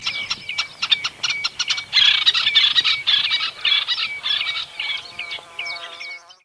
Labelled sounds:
Little Tern (Sternula albifrons)
- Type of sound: call
- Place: Puise, Ridala Parish, Lääne maakond, Estonia
- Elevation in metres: 0
- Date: 2008-05-03 07:00